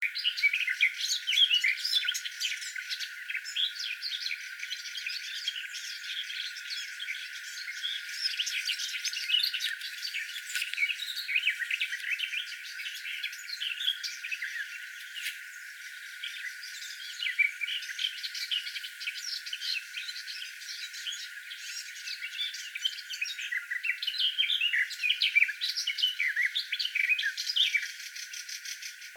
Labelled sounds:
Garden Warbler (Sylvia borin)
- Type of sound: song
- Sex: male
- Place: Cheboksary, gorod Cheboksary, Республика Чувашская - Чувашия, Russian Federation
- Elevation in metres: 190
- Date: 2014-05-25 10:00